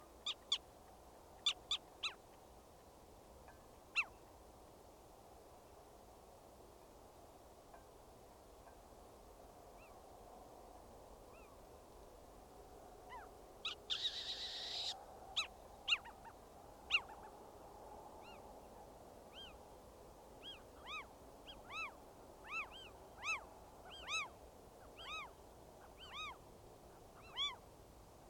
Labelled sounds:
Little Owl (Athene noctua)
- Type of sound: call, song
- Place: bernissart, Belgium
- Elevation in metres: 20
- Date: 2020-08-10 04:00
- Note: Sounds trap EM172 + ZOOM H5. + 10dB